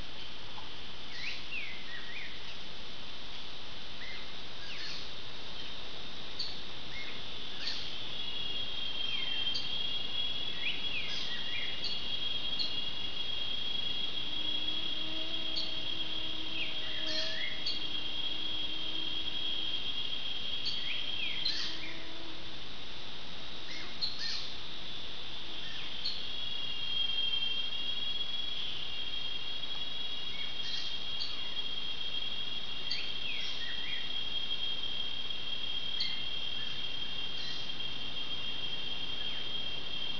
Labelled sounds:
Black-throated Grosbeak (Saltator fuliginosus)
- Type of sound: song
- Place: PETP Jacarandá, Teresópolis, State of Rio de Janeiro, Brazil
- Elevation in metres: 1100
- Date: 2015-01-01 10:30